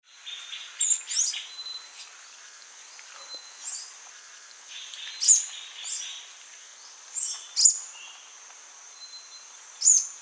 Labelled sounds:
Little Green Sunbird (Anthreptes seimundi)
- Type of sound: call
- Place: Kirimia, Semuliki National Park, Bundibugyo, Western Region, Uganda
- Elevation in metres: 700
- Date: 2015-03-09 09:18